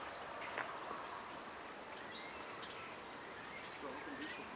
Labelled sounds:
Yellow-browed Warbler (Phylloscopus inornatus)
- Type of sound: call
- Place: Wijk bij Duurstede, Wijk bij Duurstede, Utrecht, Netherlands
- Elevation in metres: 4
- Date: 2019-10-01 13:43
- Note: Olympus LS12. Autumn migrant foraging in a backyard, with several Common Chiffchaffs (P. collybita). Common Starlings (S. vulgaris) are present/audible too. Same bird as XC500245